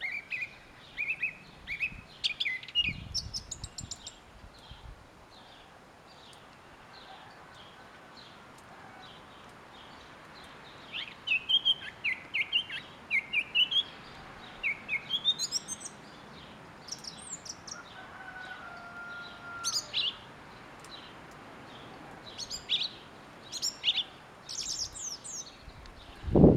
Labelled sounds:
Song Thrush (Turdus philomelos)
- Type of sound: song